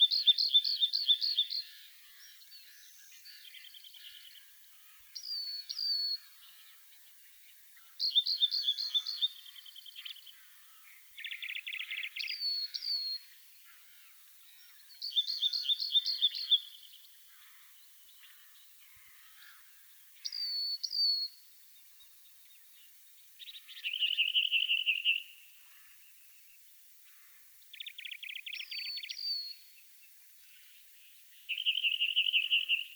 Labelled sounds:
Rock Wren (Salpinctes obsoletus)
- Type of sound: song